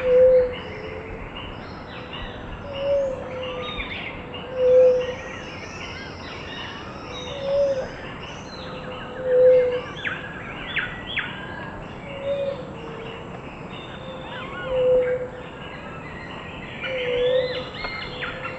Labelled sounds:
Grey-fronted Dove (Leptotila rufaxilla)
- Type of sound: song